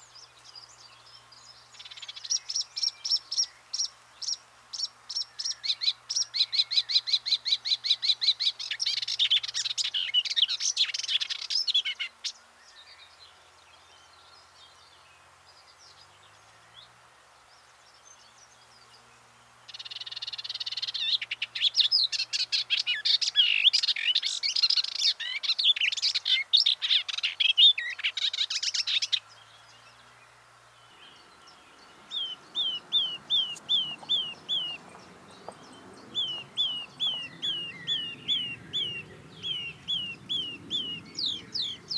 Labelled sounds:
Melodious Warbler (Hippolais polyglotta)
- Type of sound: song